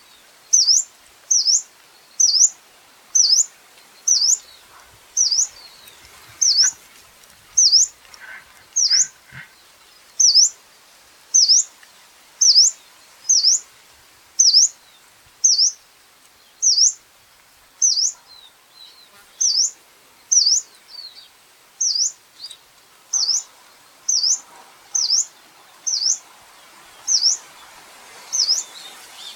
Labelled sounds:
Yellow-browed Warbler (Phylloscopus inornatus)
- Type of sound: call